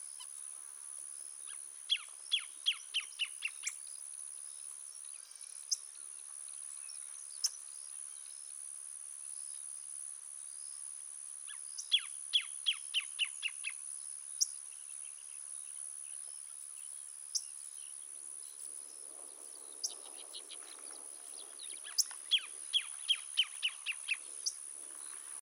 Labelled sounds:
Greater Thornbird (Phacellodomus ruber)
- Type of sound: song